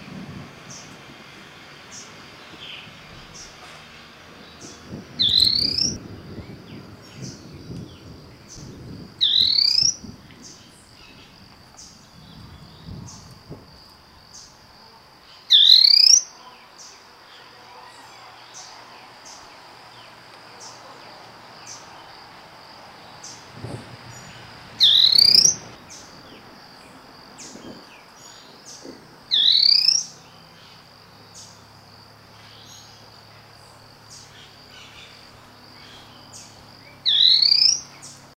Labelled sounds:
Rufous-breasted Wren (Pheugopedius rutilus)
- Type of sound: call